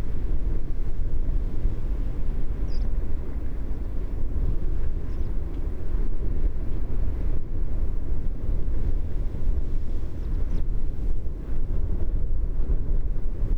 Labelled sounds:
Horned Lark (Eremophila alpestris)
- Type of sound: call
- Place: Oostvoorne, Voorne aan Zee, Zuid-Holland, Netherlands
- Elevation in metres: 10
- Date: 2024-01-13 10:00